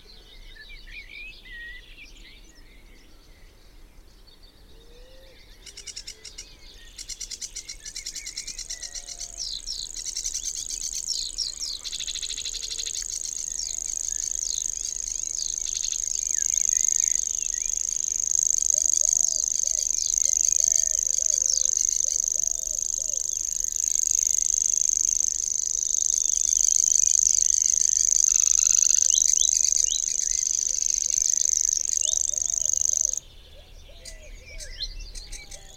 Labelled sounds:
Common Grasshopper Warbler (Locustella naevia)
- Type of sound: song